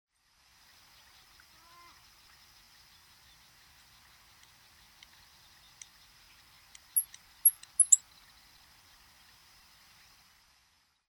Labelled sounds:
Crested Doradito (Pseudocolopteryx sclateri)
- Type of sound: song
- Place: Reserva Otamendi, Campana, Buenos Aires, Argentina
- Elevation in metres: 20
- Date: 2001-11-24